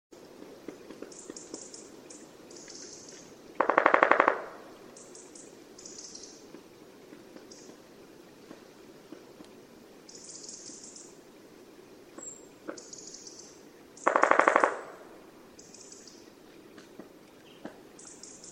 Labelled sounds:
Eurasian Three-toed Woodpecker (Picoides tridactylus)
- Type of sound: drumming
- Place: Tivedens National Park, Västergötland, Sweden
- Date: 2010-09-19 09:55